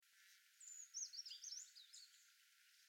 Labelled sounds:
Brown Creeper (Certhia americana)
- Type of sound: song
- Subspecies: alticola
- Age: adult
- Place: Cañada de León, Santa Catarina Ixtepeji, Oaxaca, Mexico
- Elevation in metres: 2900
- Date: 2021-12-20 12:00